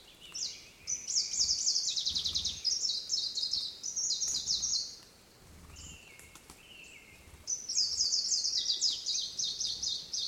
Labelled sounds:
Greenish Warbler (Phylloscopus trochiloides)
- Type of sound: song